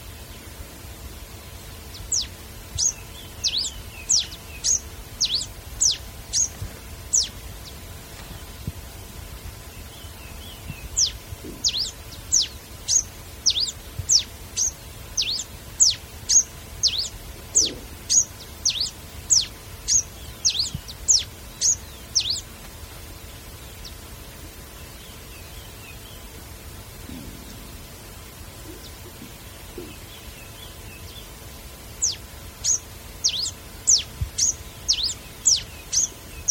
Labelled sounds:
Rusty-browed Warbling Finch (Microspingus erythrophrys)
- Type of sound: dawn song